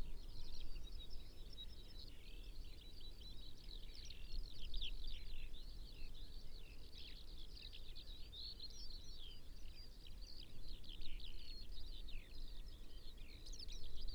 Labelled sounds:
Eurasian Skylark (Alauda arvensis)